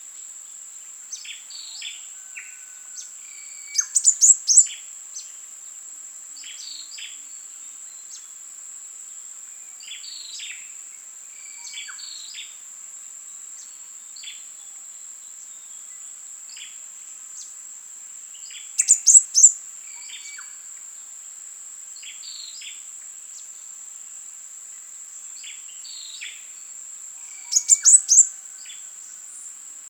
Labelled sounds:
Crimson Sunbird (Aethopyga siparaja)
- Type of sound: song